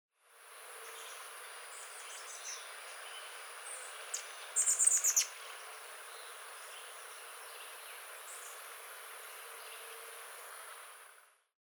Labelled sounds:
Buff-bellied Hummingbird (Amazilia yucatanensis)
- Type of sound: flight call
- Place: Sabal Palm Sanctuary, Cameron, Texas, United States
- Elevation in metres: 10
- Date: 2011-06-24 16:41